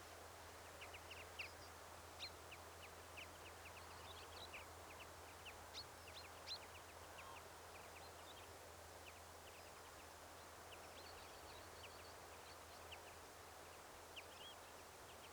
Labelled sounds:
Woodlark (Lullula arborea)
- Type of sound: flight call
- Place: Armorique Natural Regional Park (near Ouessant), Finistère, Bretagne, France
- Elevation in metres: 30
- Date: 2018-10-30 09:00